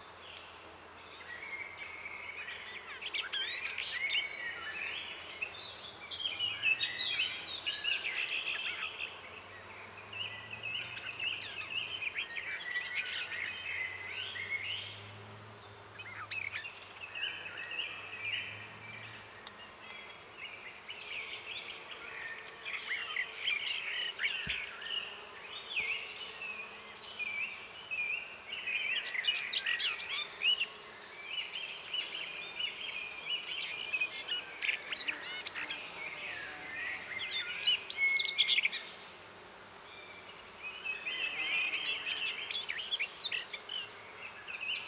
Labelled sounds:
Garden Warbler (Sylvia borin)
- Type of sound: song